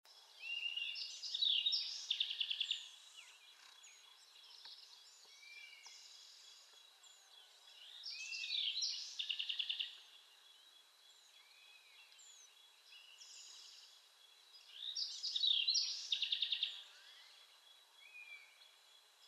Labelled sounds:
House Wren (Troglodytes aedon)
- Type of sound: song
- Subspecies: cahooni
- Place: Mesa El Campanero, Yécora, Sonora, Mexico
- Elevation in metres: 2100
- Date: 2018-07-28 05:46
- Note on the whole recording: individual no 1 of four recorded on this date; distant bird singing; interval shortened by four minutes at 1:24, presumably the same bird thereafter